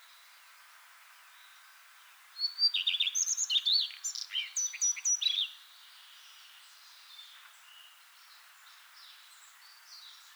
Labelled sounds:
Common Redstart (Phoenicurus phoenicurus)
- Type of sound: song